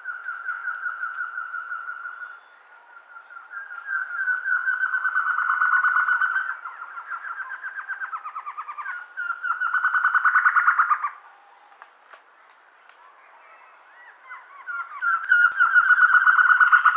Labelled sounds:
White-tailed Trogon (Trogon chionurus)
- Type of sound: song